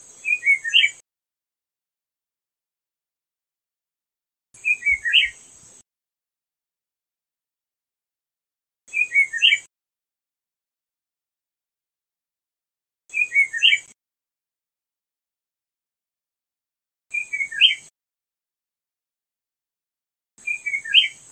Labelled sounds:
Rufous-browed Peppershrike (Cyclarhis gujanensis)
- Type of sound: song
- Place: Guáquira, San Felipe, Yaracuy, Venezuela
- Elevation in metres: 110
- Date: 2018-12-14 15:30